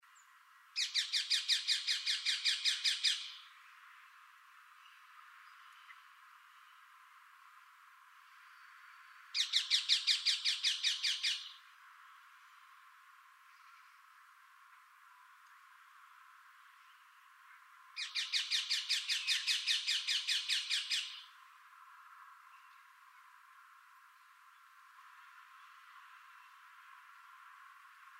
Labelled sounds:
Rose-ringed Parakeet (Psittacula krameri)
- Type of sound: call
- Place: Zuidoost Singelsgracht e.o., Den Haag, ZH, Netherlands
- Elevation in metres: 0
- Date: 2013-08-20 19:45